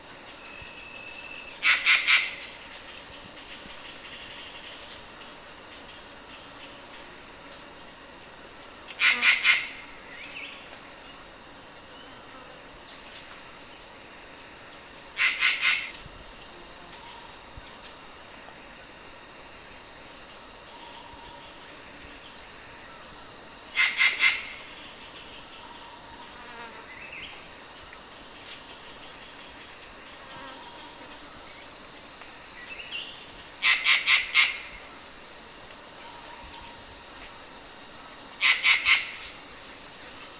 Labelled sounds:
Ratchet-tailed Treepie (Temnurus temnurus)
- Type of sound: call
- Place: Kaeng Krachan National Park, KM 26-29, Phetchaburi, Thailand
- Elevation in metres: 900
- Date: 2014-03-13 15:30